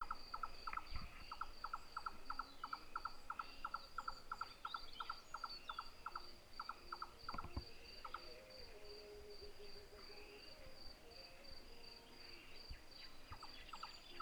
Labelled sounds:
Red-necked Nightjar (Caprimulgus ruficollis)
- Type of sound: song
- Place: Parque Natural Sierra de Andujar, Spain
- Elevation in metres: 550
- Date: 2015-04-24 21:30